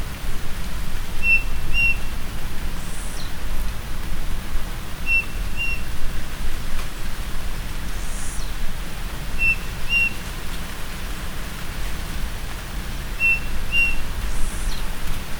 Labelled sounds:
Striped Cuckoo (Tapera naevia)
- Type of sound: song